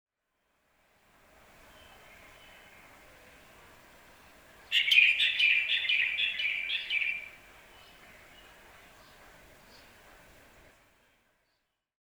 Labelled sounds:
Light-vented Bulbul (Pycnonotus sinensis)
- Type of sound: song
- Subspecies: sinensis
- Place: Tianlin Community, Shanghai, China
- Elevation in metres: 10
- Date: 2022-05-14 12:00